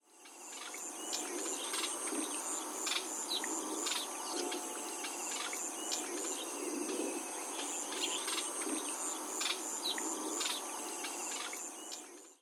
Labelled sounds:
Black-browed Reed Warbler (Acrocephalus bistrigiceps)
- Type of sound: alarm call
- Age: adult
- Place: Chui Chak Paddyfields, Perak, Malaysia
- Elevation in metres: 20
- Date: 2022-12-25 12:00